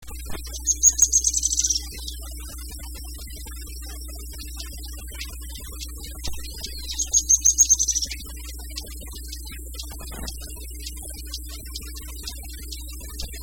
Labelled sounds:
Grey-headed Spinetail (Cranioleuca semicinerea)
- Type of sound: song
- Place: Boa Nova, Bahia, Brazil
- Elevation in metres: 1100
- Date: 2009-03-26 16:20